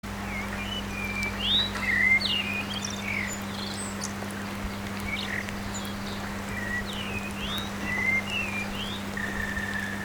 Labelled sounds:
White-throated Rock Thrush (Monticola gularis)
- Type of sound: song
- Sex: male
- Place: Gornyy Khutor, Chernigovskiy rayon, Primorskiy kray, Russian Federation
- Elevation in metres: 180
- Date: 2015-05-19 09:30